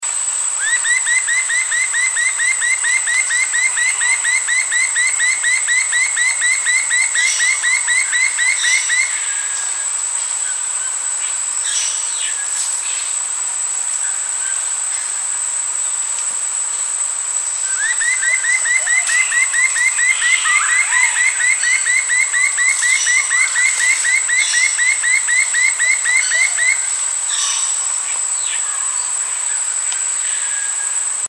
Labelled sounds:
Guianan Puffbird (Notharchus macrorhynchos)
- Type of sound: song
- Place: Iwokrama Forest, Guyana
- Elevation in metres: 80
- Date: 2006-11-22 15:44